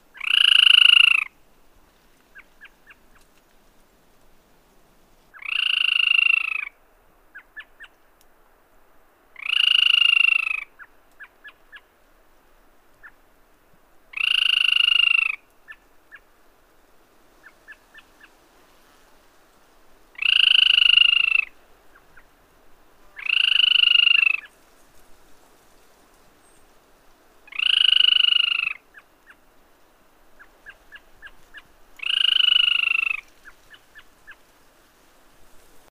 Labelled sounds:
Pale-bellied Tapaculo (Scytalopus griseicollis)
- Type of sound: call